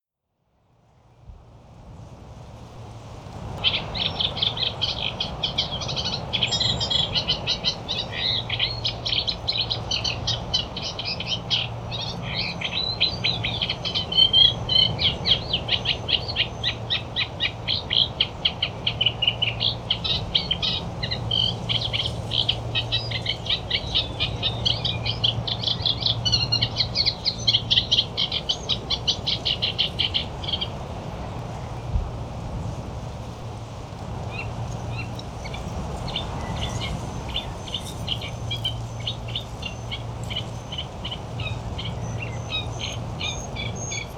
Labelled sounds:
Eurasian Reed Warbler (Acrocephalus scirpaceus)
- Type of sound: song
- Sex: male
- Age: adult
- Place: Corigliano Calabro, Province of Cosenza, Calabria, Italy
- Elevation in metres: 0
- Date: 2022-04-24 13:48